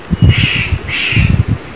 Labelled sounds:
Azure-hooded Jay (Cyanolyca cucullata)
- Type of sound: alarm call, call
- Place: San Ramón, Provincia de Alajuela, Costa Rica
- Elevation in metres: 1000
- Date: 2017-04-08 09:00